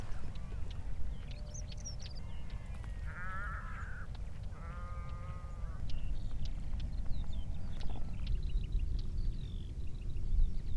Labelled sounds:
Northern Wheatear (Oenanthe oenanthe)
- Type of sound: call
- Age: adult
- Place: Courtils, Manche, Normandie, France
- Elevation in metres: 10
- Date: 2023-04-13 11:30